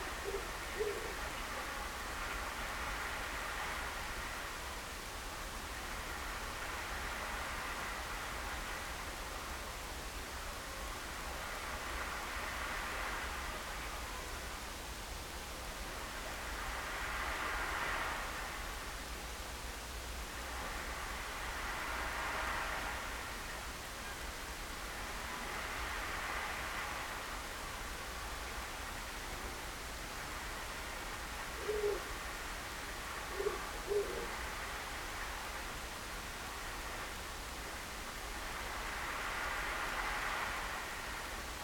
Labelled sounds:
Ural Owl (Strix uralensis)
- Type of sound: song